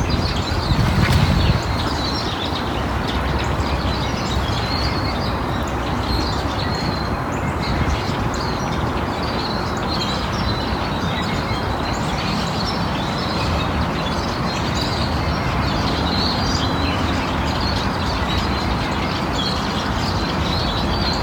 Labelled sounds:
Rusty Blackbird (Euphagus carolinus)
- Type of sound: call